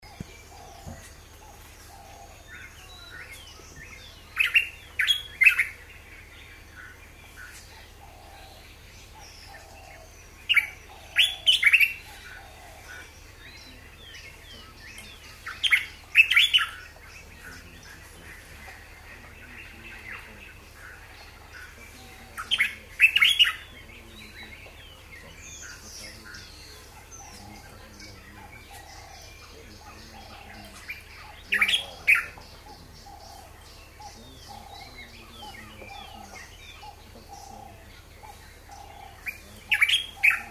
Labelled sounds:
Dark-capped Bulbul (Pycnonotus tricolor)
- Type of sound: song
- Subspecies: tricolor
- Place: Xugana Island, Okavango Delta, Botswana
- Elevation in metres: 1000
- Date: 2011-03-19 06:39